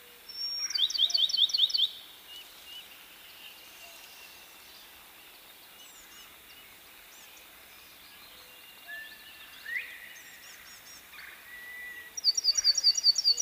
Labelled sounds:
Bachman's Sparrow (Peucaea aestivalis)
- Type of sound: song